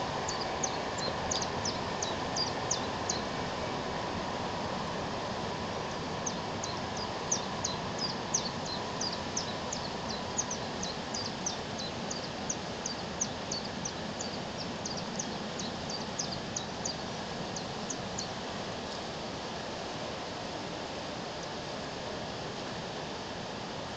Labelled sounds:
Common Chiffchaff (Phylloscopus collybita)
- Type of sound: call, song
- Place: Montaña Central (near Mieres), Asturias, Principado de Asturias, Spain
- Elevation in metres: 190
- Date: 2016-03-01 11:14